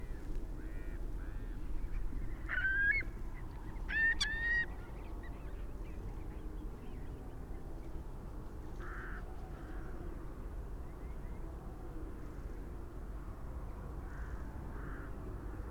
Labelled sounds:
Eurasian Curlew (Numenius arquata)
- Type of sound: call, flight call
- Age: adult
- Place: Budle Bay, Northumberland, England, United Kingdom
- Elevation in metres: 0
- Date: 2019-11-02 07:24
- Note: Curlew call ... not filtered ... parabolic ... background noise